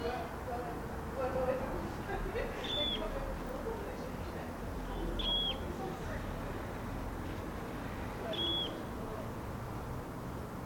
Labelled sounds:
Dunlin (Calidris alpina)
- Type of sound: nocturnal flight call
- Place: Arrondissement de Chinon (near Savigné-sur-Lathan), Indre-et-Loire, Centre-Val de Loire, France
- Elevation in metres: 90
- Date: 2023-09-10 00:32